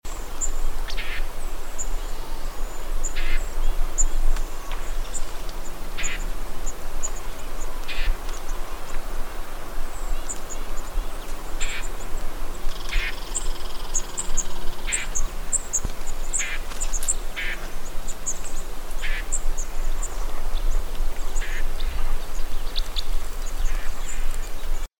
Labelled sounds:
American Yellow Warbler (Setophaga aestiva)
- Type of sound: flight call
- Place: Rocky Point Bird Observatory, Metchosin, Vancouver Island, BC, Canada
- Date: 2012-09-01 07:19